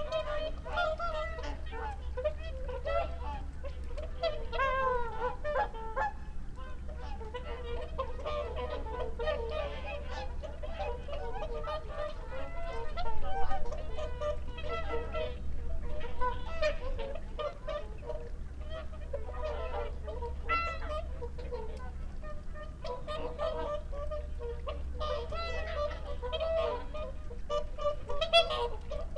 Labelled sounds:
Whooper Swan (Cygnus cygnus)